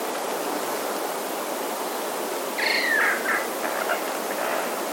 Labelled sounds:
Mountain Quail (Oreortyx pictus)
- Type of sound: call
- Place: Curtz Lake, Alpine County, California, United States
- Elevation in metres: 1900
- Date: 2016-08-09 10:45
- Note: Family group of about 8 birds same group as XC354697 and XC354698. High Pass Filter run and amplified